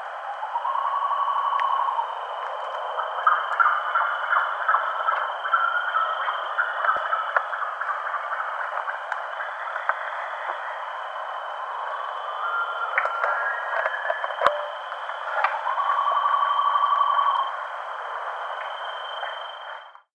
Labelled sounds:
Santa Marta Screech Owl (Megascops gilesi)
- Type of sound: Song